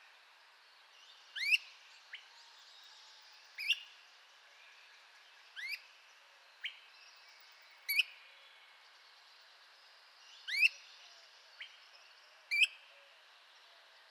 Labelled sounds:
Nutting's Flycatcher (Myiarchus nuttingi)
- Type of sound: dawn song